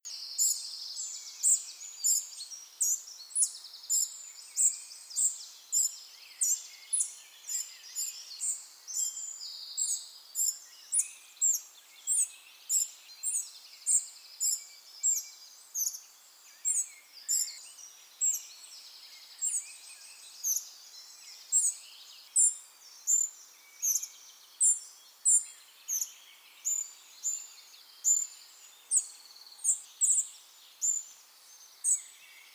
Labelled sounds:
Spotted Flycatcher (Muscicapa striata)
- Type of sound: song
- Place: Beekbergen, Apeldoorn, Gelderland, Netherlands
- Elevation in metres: 70
- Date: 2016-05-12 08:02
- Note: Not too often that on is so clearly hearable